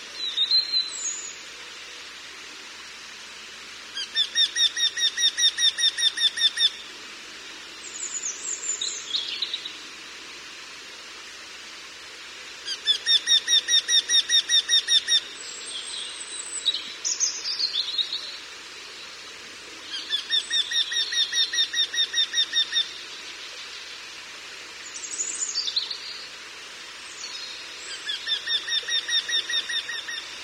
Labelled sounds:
Eurasian Wryneck (Jynx torquilla)
- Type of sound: song